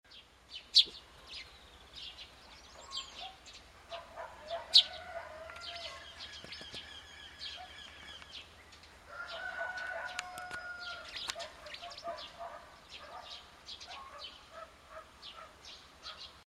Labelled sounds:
Eurasian Tree Sparrow (Passer montanus)
- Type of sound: song
- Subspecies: montanus
- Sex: male
- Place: Toky, Pidvolochys'kyi district, Ternopil's'ka oblast, Ukraine
- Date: 2022-04-19 10:43